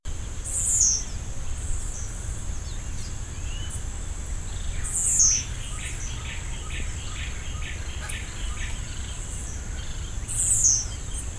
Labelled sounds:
Blue-black Grassquit (Volatinia jacarina)
- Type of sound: song
- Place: Finca Bayano (La Jagua Marsh), Panama
- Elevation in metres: 0
- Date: 2017-06-05 06:53
- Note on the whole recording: Recording was normalized to -3dB